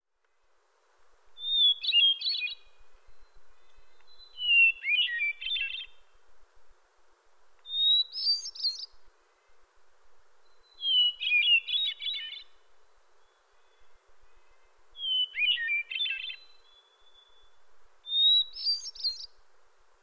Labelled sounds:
Hermit Thrush (Catharus guttatus)
- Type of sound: song
- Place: May Lake, Yosemite NP, California, United States
- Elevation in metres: 2700
- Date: 2008-07-01 05:53